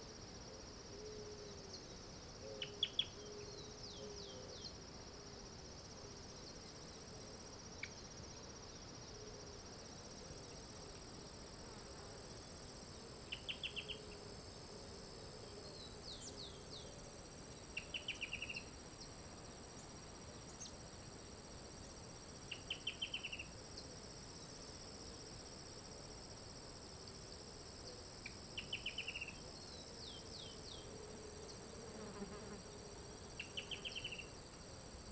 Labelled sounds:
Pearly-vented Tody-Tyrant (Hemitriccus margaritaceiventer)